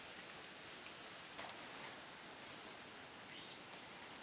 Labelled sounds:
Ochre-lored Flatbill (Tolmomyias flaviventris)
- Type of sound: song
- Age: adult
- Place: Porto Franco, Maranhão Ecopousada Brasil, Brazil
- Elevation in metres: 280
- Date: 2022-12-02 10:37
- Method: in the hand